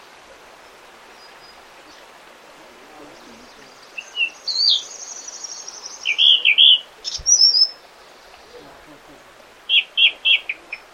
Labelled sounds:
Firethroat (Calliope pectardens)
- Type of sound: song
- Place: Balang Shan Pass, Sichuan, China
- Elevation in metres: 4500
- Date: 2015-06-06 09:30